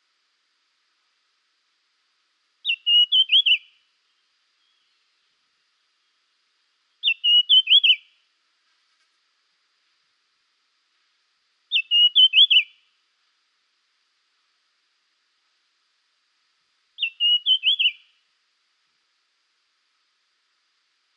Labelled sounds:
Dusky Fulvetta (Schoeniparus brunneus)
- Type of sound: song